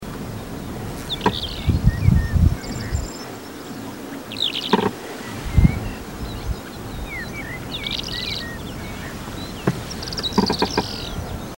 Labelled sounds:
Calandra Lark (Melanocorypha calandra)
- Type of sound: song
- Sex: male
- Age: adult
- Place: Tepebaşı, Eskişehir, Turkey
- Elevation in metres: 800
- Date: 2016-04-10 11:30